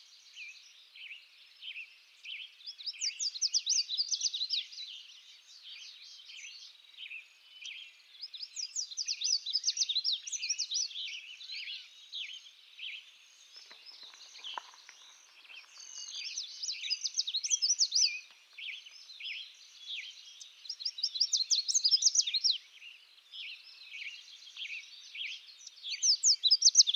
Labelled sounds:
Red-faced Warbler (Cardellina rubrifrons)